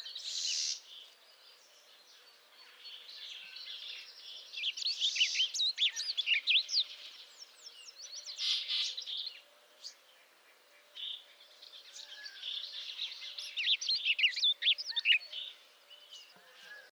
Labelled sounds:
Warbling Vireo (Vireo gilvus)